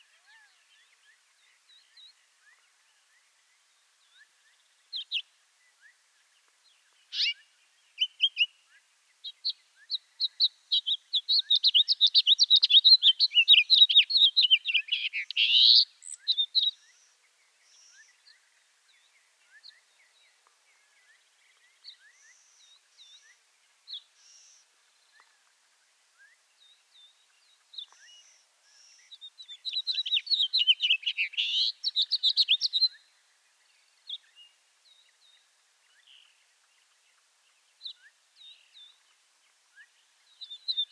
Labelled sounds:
House Finch (Haemorhous mexicanus)
- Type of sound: song